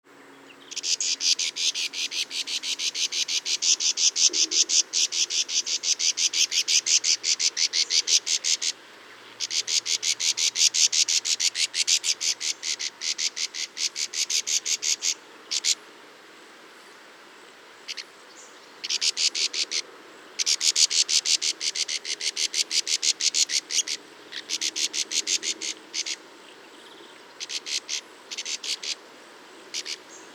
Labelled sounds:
Tasmanian Scrubwren (Sericornis humilis)
- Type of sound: alarm call, call
- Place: Peter Murrell Conservation Area, Tas, Australia
- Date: 2012-01-02 11:53